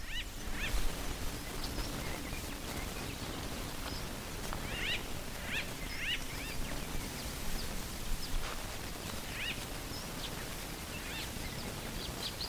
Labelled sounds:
White-fronted Bee-eater (Merops bullockoides)
- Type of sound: call
- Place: Jansenville, Eastern Cape, South Africa
- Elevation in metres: 440
- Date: 2014-08-01 09:30